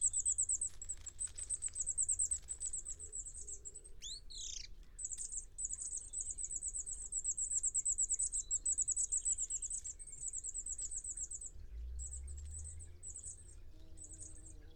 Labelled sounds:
Goldcrest (Regulus regulus)